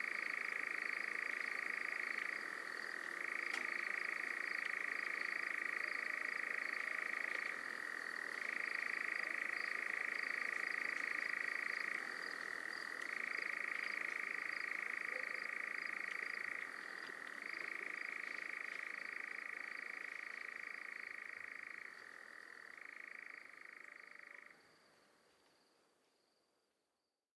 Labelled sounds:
European Nightjar (Caprimulgus europaeus)